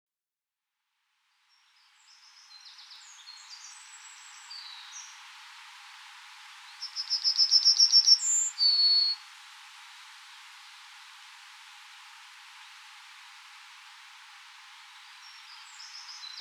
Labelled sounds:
Yellowhammer (Emberiza citrinella)
- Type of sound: song
- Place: Gützkow, Germany
- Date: 2005-06-12